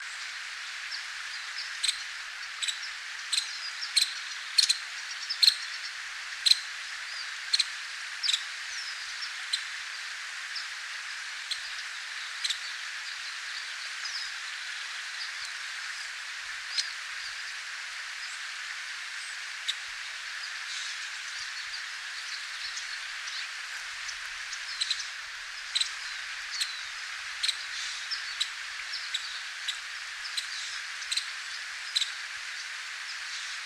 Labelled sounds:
Nuttall's Woodpecker (Dryobates nuttallii)
- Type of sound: call
- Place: San Diego area, CA 0 -, United States
- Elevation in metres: 100
- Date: 2007-02-22 10:05